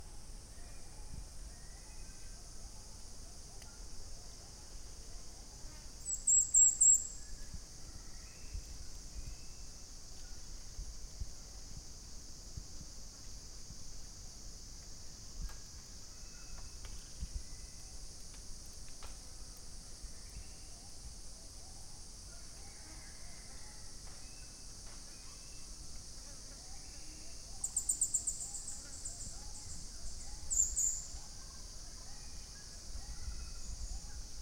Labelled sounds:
Moluccan Hanging Parrot (Loriculus amabilis)
- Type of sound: song
- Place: Weda Tengah, Kabupaten Halmahera Tengah, Maluku Utara, Indonesia
- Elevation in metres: 100
- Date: 2019-05-27 09:30
- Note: same as XC478595 , last call and flew away